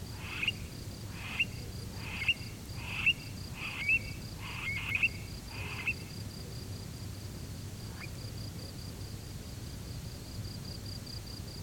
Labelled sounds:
Eurasian Stone-curlew (Burhinus oedicnemus)
- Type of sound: song